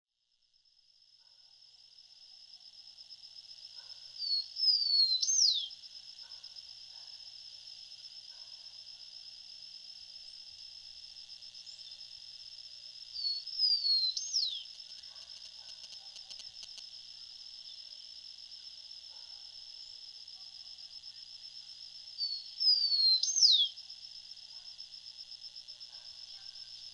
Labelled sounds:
Rufous-collared Sparrow (Zonotrichia capensis)
- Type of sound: song
- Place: Parque El Boqueron, El Salvador
- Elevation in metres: 1800
- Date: 2016-04-16 15:30